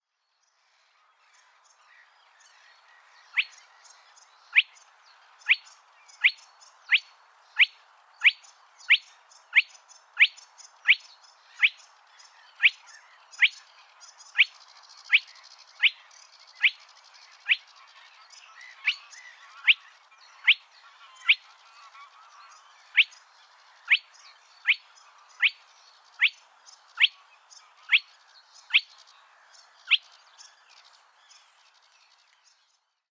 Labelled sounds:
Spotted Crake (Porzana porzana)
- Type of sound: song
- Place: Bemmel, Overbetuwe, Gelderland, Netherlands
- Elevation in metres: 10
- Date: 2021-05-03 08:15